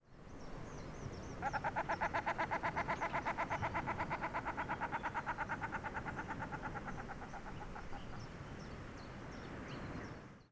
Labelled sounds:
Common Shelduck (Tadorna tadorna)
- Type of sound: call
- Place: Kalana, Hiiumaa vald, Hiiu maakond, Estonia
- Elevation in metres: 0
- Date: 2020-05-03 07:00